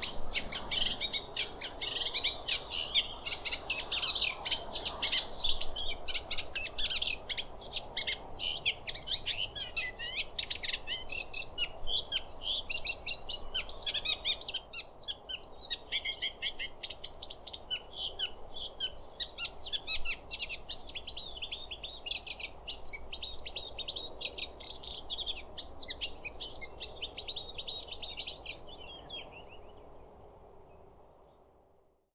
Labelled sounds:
Eurasian Reed Warbler (Acrocephalus scirpaceus)
- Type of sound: song